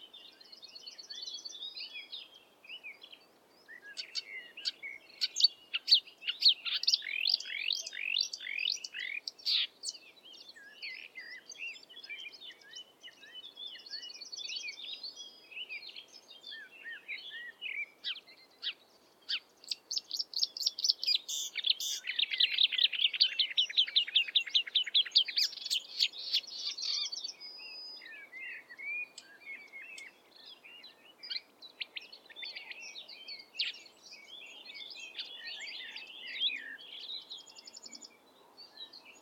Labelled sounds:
Marsh Warbler (Acrocephalus palustris)
- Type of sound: song